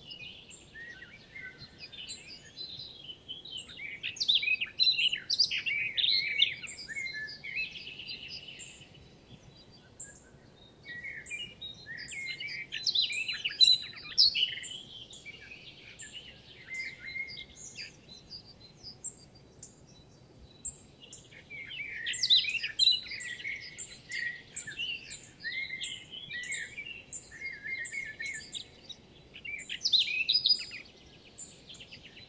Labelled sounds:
Barred Warbler (Curruca nisoria)